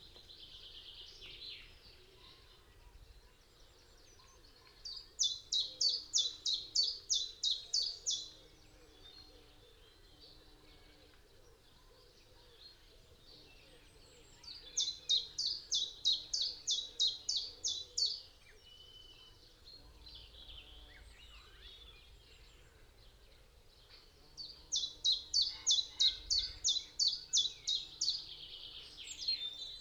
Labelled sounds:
Common Chiffchaff (Phylloscopus collybita)
- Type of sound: song